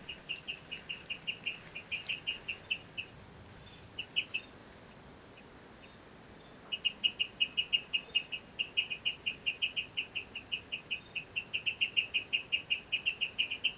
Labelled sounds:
Black-headed Sibia (Heterophasia desgodinsi)